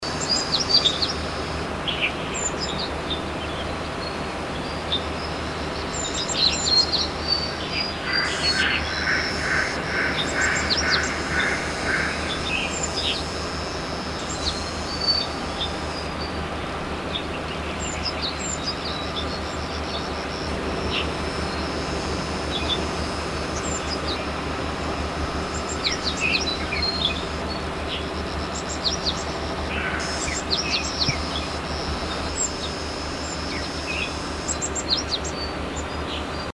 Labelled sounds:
Japanese Tit (Parus minor)
- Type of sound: call
- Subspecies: commixtus
- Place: Titop Island, Cat Hai District, Hai Phong, Vietnam
- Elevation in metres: 10
- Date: 2013-04-28 06:00
- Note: Bird not seen. I recorded this from our boat so it is a bit distant